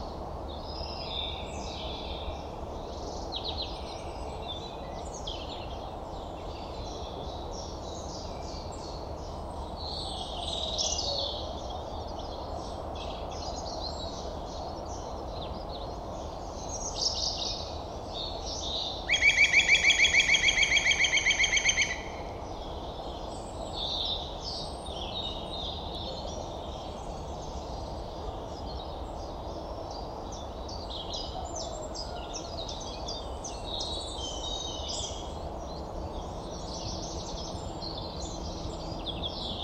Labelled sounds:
Iberian Green Woodpecker (Picus sharpei)
- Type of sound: Advertising call